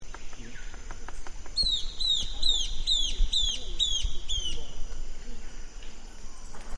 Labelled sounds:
Dusky-capped Woodcreeper (Lepidocolaptes fuscicapillus)
- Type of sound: song
- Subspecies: layardi
- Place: Cristalino Jungle Lodge, MT, Brazil
- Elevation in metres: 260
- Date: 2011-09-25 06:50
- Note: Short excerpt from a bird working high branches near the canopy, recorded from atop the old 50m tower, in terra firme forest